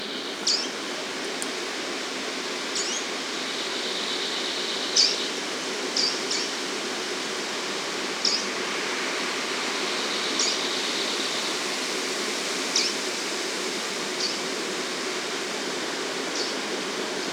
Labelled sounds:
Pallas's Leaf Warbler (Phylloscopus proregulus)
- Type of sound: call, flight call
- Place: Kabansky District, Buryatia, Russian Federation
- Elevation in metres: 440
- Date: 2019-06-25 21:00